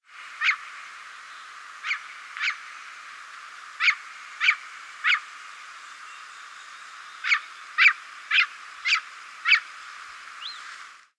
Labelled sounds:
Scaly-naped Amazon (Amazona mercenarius)
- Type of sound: call
- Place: Abra Patricia road, San Martín, Peru
- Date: 2007-12-30 07:20
- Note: ID certainty 100%. (Archiv. tape 523 side A track 181 seq. A)